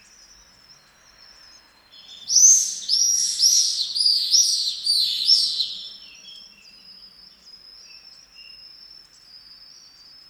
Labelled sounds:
Pallid Swift (Apus pallidus)
- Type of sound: call
- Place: Coria del Río, Sevilla, Andalucía, Spain
- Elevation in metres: 0
- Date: 2018-06-16 22:00